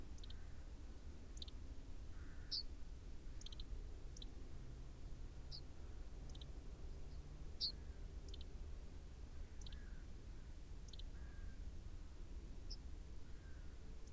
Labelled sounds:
Yellowhammer (Emberiza citrinella)
- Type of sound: call
- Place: Ryedale District (near Helperthorpe), North Yorkshire, England, United Kingdom
- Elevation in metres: 90
- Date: 2015-12-15 09:09